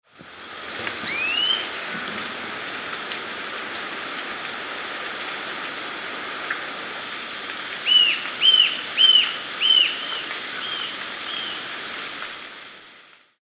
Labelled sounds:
Grey-capped Tyrannulet (Phyllomyias griseocapilla)
- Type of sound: call, song
- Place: RPPN Serra Bonita, Camacan, Bahia., Brazil
- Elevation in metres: 850
- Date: 2017-04-26 08:00